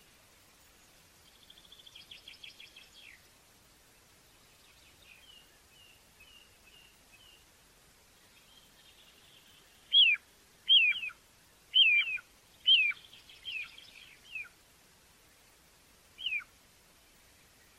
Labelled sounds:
Little Ringed Plover (Charadrius dubius)